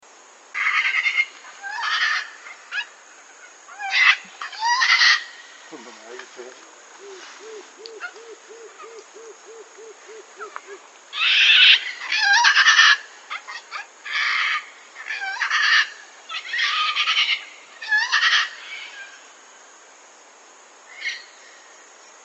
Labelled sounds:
Sulphur-crested Cockatoo (Cacatua galerita)
- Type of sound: call
- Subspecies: triton
- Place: Batanta Island, Indonesia
- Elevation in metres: 40
- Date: 2009-08-02